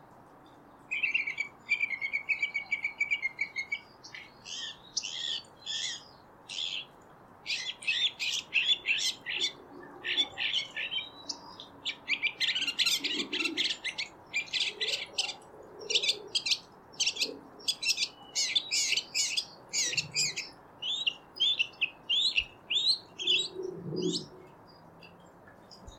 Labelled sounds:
Northern Mockingbird (Mimus polyglottos)
- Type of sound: song